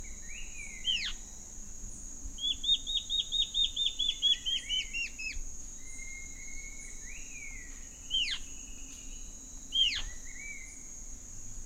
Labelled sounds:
Black-faced Antbird (Myrmoborus myotherinus)
- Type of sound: song
- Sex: male
- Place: Tapirapé Aquirí National Forest, Brazil
- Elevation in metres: 220
- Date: 2021-08-05 07:30